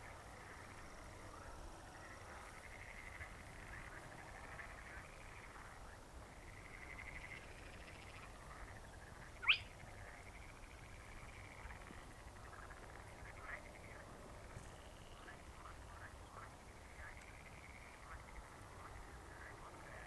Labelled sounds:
Spotted Crake (Porzana porzana)
- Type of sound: song